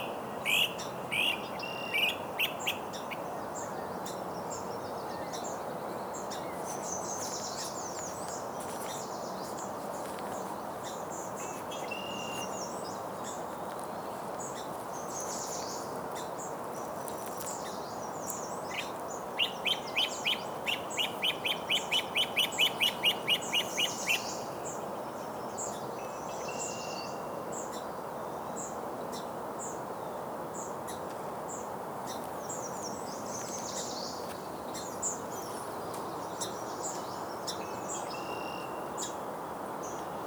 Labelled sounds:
Great Crested Flycatcher (Myiarchus crinitus)
- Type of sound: song